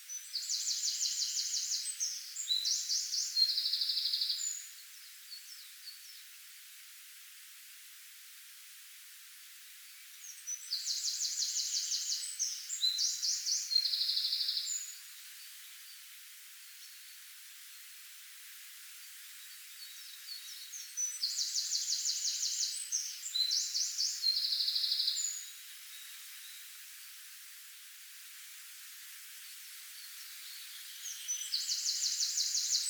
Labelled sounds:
Eurasian Wren (Troglodytes troglodytes)
- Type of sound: song